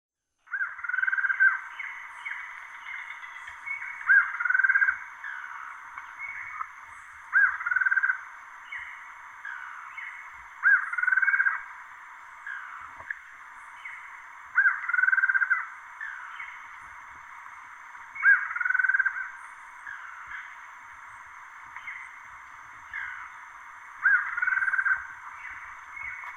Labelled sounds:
Black-crowned Antshrike (Thamnophilus atrinucha)
- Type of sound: song
- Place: Pipeline Road, Panama
- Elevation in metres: 70
- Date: 2013-08-09